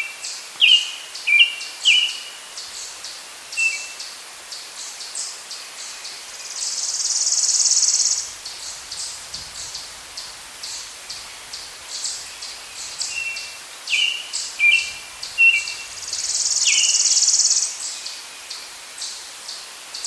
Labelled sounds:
Worm-eating Warbler (Helmitheros vermivorum)
- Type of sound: song